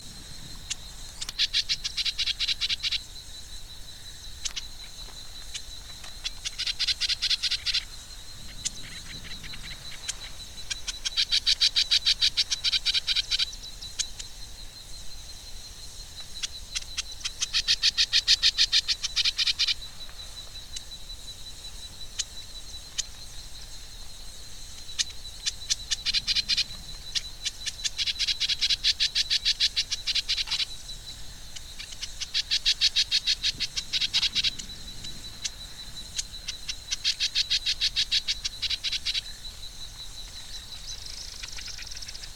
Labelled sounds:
Lesser Grass Finch (Emberizoides ypiranganus)
- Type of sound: song
- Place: Aparados da Serra, Rio Grande do Sul, Brazil
- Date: 2005-08-06 09:30
- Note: ID certainty 100%. (Archiv. tape 381 side B track 8 seq. B)